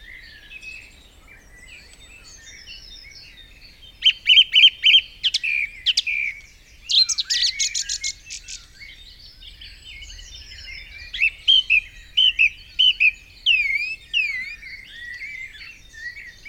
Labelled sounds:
Song Thrush (Turdus philomelos)
- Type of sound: song